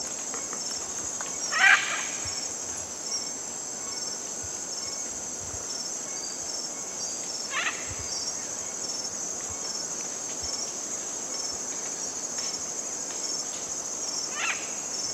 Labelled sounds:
Red-and-green Macaw (Ara chloropterus)
- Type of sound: call
- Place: Carajás, Aguas Claras area, Pará, Brazil
- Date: 2005-01-20 16:00
- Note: ID certainty 90%. (Archiv. tape 357 side A track 2 seq. A)